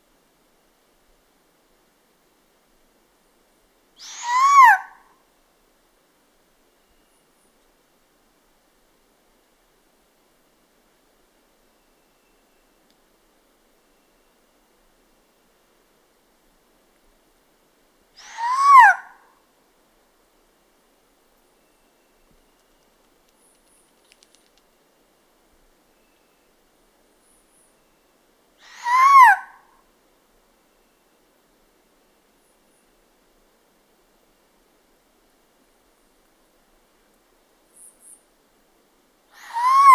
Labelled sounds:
Black-banded Owl (Strix huhula)
- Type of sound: call